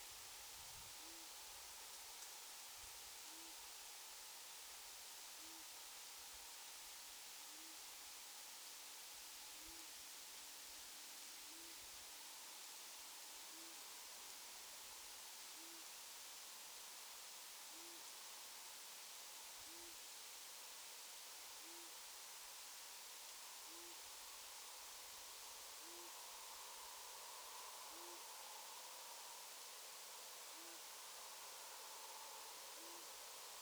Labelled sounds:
Long-eared Owl (Asio otus)
- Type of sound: song